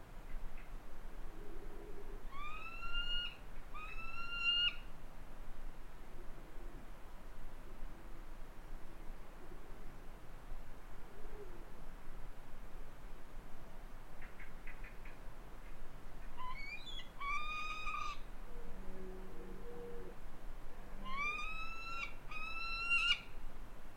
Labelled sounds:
Peregrine Falcon (Falco peregrinus)
- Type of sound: call